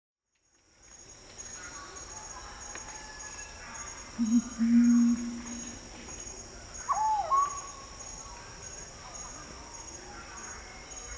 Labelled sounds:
Pinon's Imperial Pigeon (Ducula pinon)
- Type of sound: song
- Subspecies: pinon
- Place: near Malagufuk, Klasow Valley, Sorong, Papua Barat, Indonesia
- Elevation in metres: 100
- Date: 2019-08-18 15:00